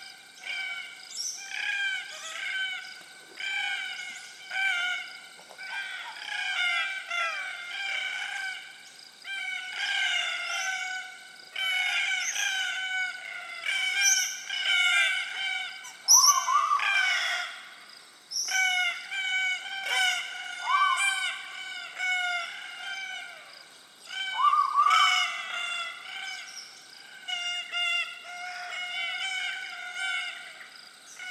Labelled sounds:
Red-tailed Black Cockatoo (Calyptorhynchus banksii)
- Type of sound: flight call